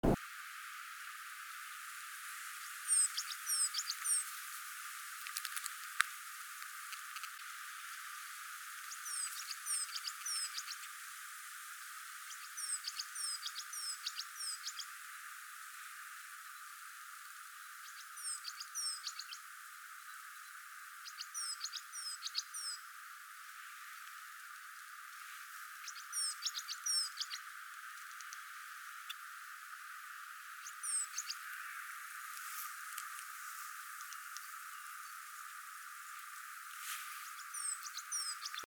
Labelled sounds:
Great Tit (Parus major)
- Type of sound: song
- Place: Cheboksary, gorod Cheboksary, Chuvash Republic, Russian Federation
- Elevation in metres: 140
- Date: 2014-03-11 14:00